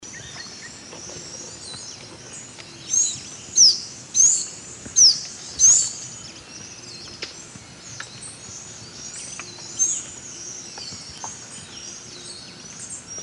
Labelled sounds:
Black-capped Hemispingus (Kleinothraupis atropileus)
- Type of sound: dawn song
- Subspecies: atropileus
- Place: Cotopaxi: Las Palmas, Ecuador
- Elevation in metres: 2300
- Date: 1997-08-27